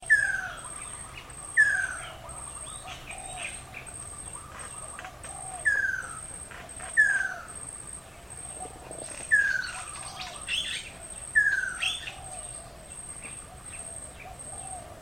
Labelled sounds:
Ruddy Kingfisher (Halcyon coromanda)
- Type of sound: song
- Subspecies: coromanda
- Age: adult
- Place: Sekinchan, Selangor, Malaysia
- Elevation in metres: 10
- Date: 2022-02-20 10:00